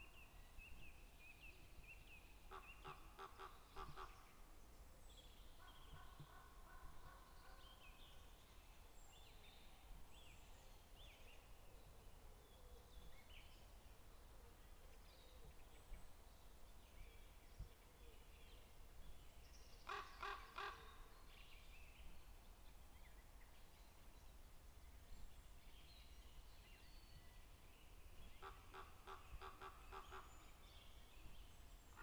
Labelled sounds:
Northern Raven (Corvus corax)